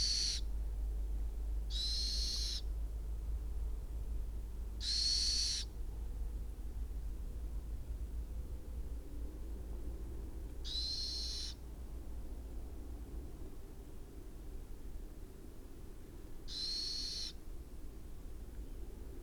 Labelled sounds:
Little Owl (Athene noctua)
- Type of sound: call